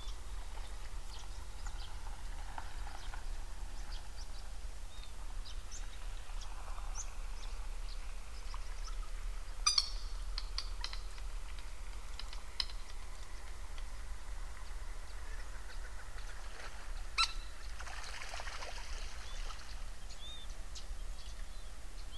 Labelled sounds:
Common Moorhen (Gallinula chloropus)
- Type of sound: call